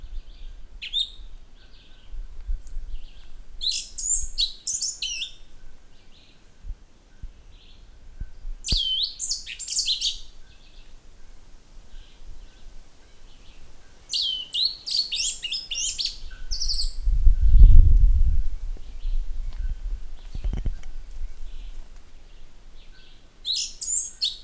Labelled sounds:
Yellow-legged Thrush (Turdus flavipes)
- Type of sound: song
- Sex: male
- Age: adult
- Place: Quatro Barras, Paraná, Brazil
- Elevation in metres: 1100
- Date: 2024-01-20 14:39